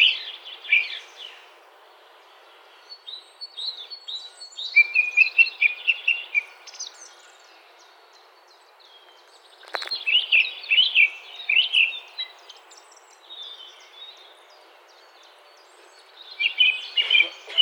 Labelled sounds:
Song Thrush (Turdus philomelos)
- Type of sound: song